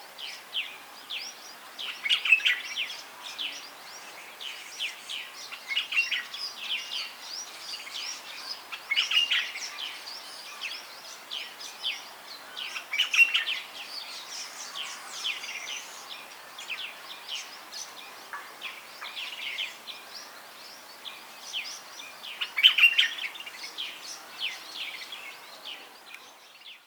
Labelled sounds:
Somali Bulbul (Pycnonotus somaliensis)
- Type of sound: song